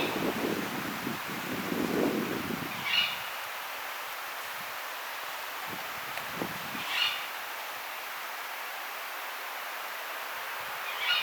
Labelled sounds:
Tawny Owl (Strix aluco)
- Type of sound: call